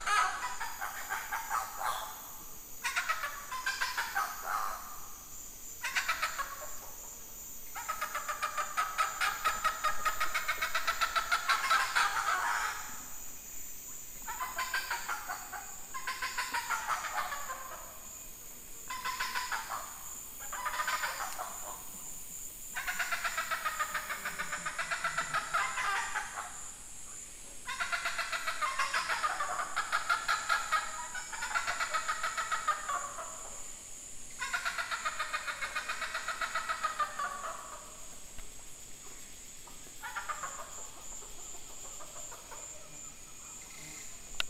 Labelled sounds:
Red-throated Caracara (Ibycter americanus)
- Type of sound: song
- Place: Sinchichicta 1, Orellana, Ecuador
- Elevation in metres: 220
- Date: 2014-08-01 13:30